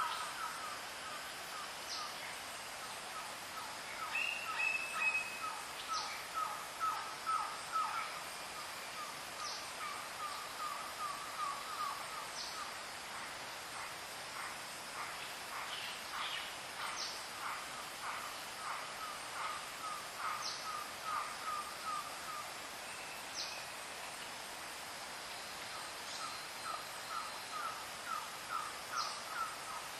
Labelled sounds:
Bare-throated Bellbird (Procnias nudicollis)
- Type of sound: song